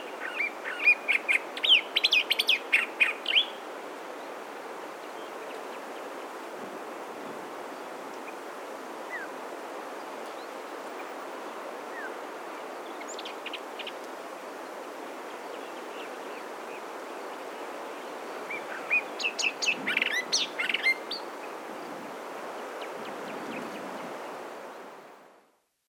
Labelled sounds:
Curve-billed Thrasher (Toxostoma curvirostre)
- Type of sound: song